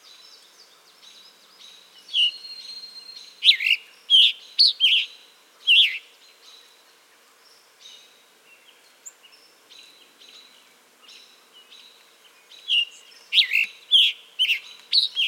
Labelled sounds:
Scarlet Tanager (Piranga olivacea)